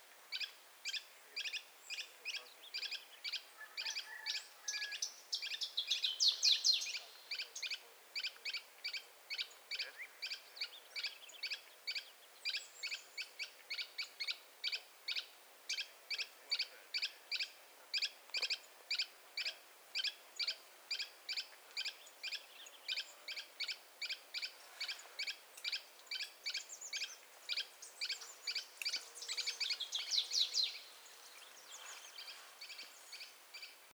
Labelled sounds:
Line-cheeked Spinetail (Cranioleuca antisiensis)
- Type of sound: call